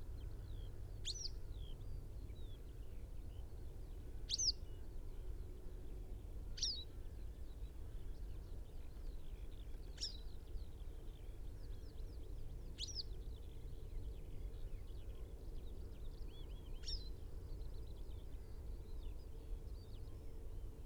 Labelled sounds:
Western Yellow Wagtail (Motacilla flava)